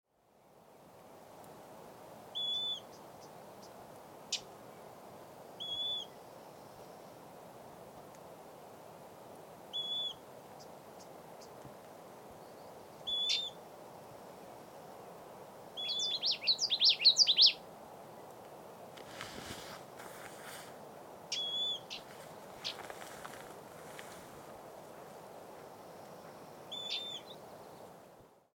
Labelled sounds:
Western Wood Pewee (Contopus sordidulus)
- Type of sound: call
- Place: Revelstoke, Columbia-Shuswap, British Columbia, Canada
- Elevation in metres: 440
- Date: 2016-06-02 07:45